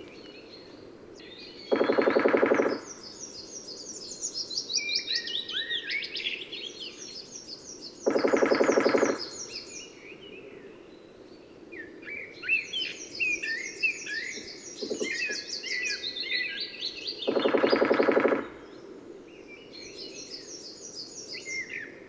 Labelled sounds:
Eurasian Three-toed Woodpecker (Picoides tridactylus)
- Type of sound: drumming